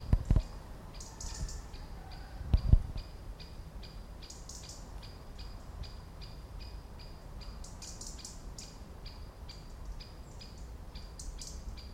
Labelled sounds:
European Robin (Erithacus rubecula)
- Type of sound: alarm call
- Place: Nyíregyháza, Nyíregyházai, Szabolcs-Szatmár-Bereg, Hungary
- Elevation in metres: 10
- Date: 2016-07-17 19:20